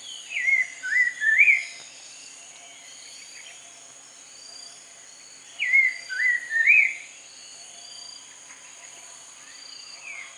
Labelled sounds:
Abbott's Babbler (Malacocincla abbotti)
- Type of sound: song